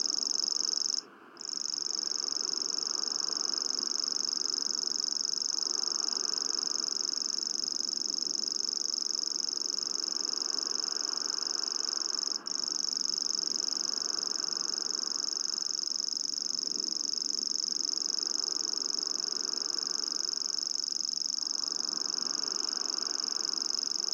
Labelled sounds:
Common Grasshopper Warbler (Locustella naevia)
- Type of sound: song